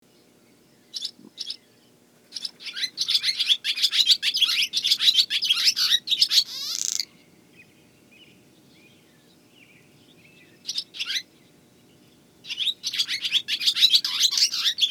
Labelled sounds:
Barn Swallow (Hirundo rustica)
- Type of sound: call, song
- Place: Blue Bell Campground, Custer State Park, South Dakota, United States
- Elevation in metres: 1500
- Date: 2015-06-23 21:07
- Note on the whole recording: Birds calling and singing from a park entrance booth in the middle of the road that had several swallow nests built under the eaves. Filtered lightly below 1kHz